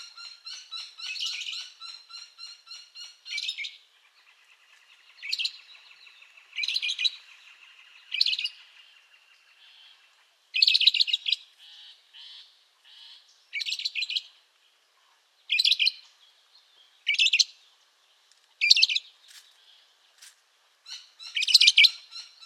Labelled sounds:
Crissal Thrasher (Toxostoma crissale)
- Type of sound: call